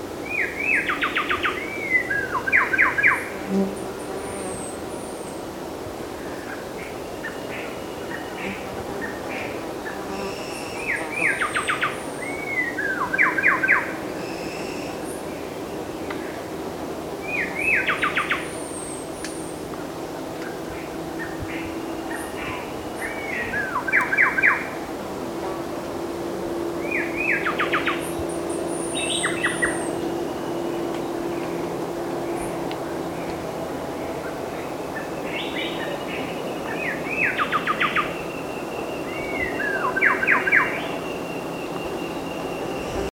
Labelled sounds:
Coraya Wren (Pheugopedius coraya)
- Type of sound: song